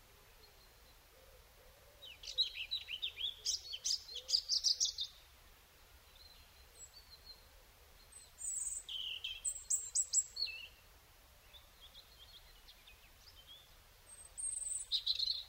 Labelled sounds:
European Robin (Erithacus rubecula)
- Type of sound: song